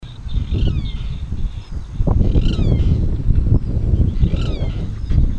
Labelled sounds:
Limpkin (Aramus guarauna)
- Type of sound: call
- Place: Hotel Cortijo del Lago, Santa Cruz de Yojoa, Cortés, Honduras
- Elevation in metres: 650
- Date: 2016-01-17 15:30